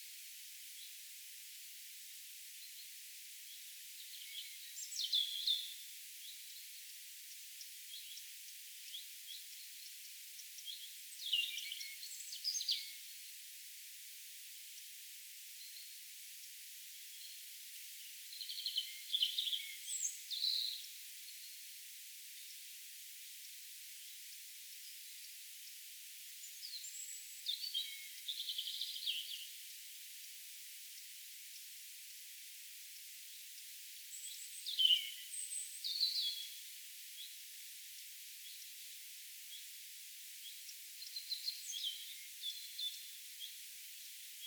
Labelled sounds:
European Robin (Erithacus rubecula)
- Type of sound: song